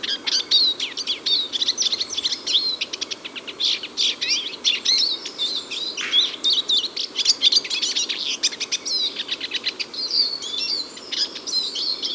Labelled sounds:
Eurasian Siskin (Spinus spinus)